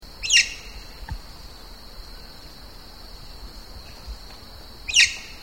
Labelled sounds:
Scaly-headed Parrot (Pionus maximiliani)
- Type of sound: call
- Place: Masicurí, near the Río Grande, Santa Cruz, Bolivia
- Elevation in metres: 500
- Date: 1996-06-13 10:10